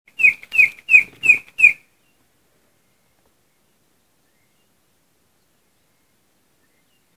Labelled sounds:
Red-crested Korhaan (Lophotis ruficrista)
- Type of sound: call
- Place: Mapungubwe National Park, South Africa
- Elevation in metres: 550
- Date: 2014-12-10 10:00